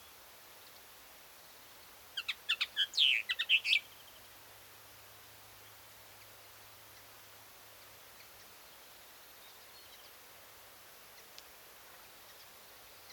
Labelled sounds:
Common Linnet (Linaria cannabina)
- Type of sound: song